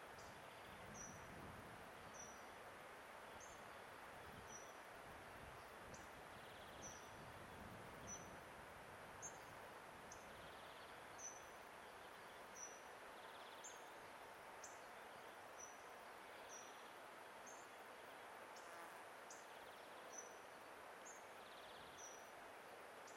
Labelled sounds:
Hawfinch (Coccothraustes coccothraustes)
- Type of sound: call